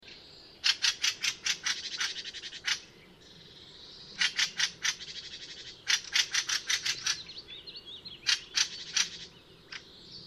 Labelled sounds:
Fieldfare (Turdus pilaris)
- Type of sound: alarm call
- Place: Hammarsudden, Brevik, Västergötland, Sweden
- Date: 2008-05-29